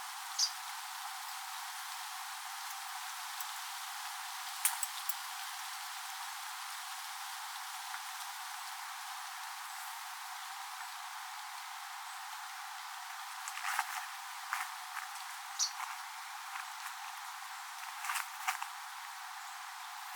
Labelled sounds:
White Wagtail (Motacilla alba)
- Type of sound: call